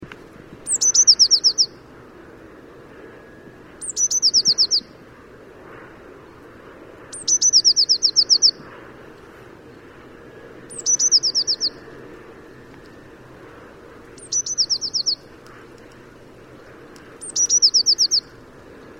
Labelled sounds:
Eurasian Blue Tit (Cyanistes caeruleus)
- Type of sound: song
- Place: Sant Guim de Freixenet, La Segarra, Catalunya, Spain
- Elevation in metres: 750
- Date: 2021-03-23 12:30